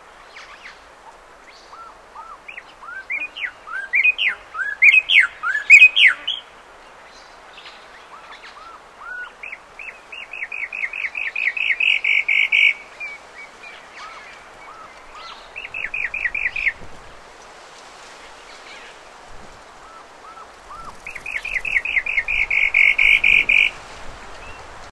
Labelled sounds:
White-browed Robin-Chat (Cossypha heuglini)
- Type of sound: song